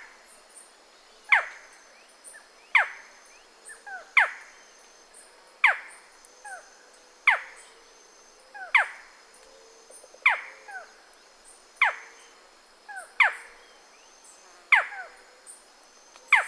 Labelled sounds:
Barred Forest Falcon (Micrastur ruficollis)
- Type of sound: chamado